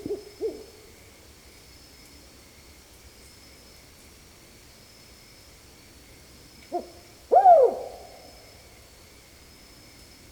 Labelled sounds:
Black-banded Owl (Strix huhula)